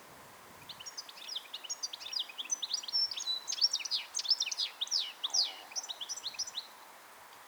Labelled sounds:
European Goldfinch (Carduelis carduelis)
- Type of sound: call, flight call
- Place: Kopčany, Skalica District, Trnava Region, Slovakia
- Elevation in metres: 170
- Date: 2023-07-20 11:00
- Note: a mixed woodland, low wind, +30 degrees Celsius, cloudy, high-passed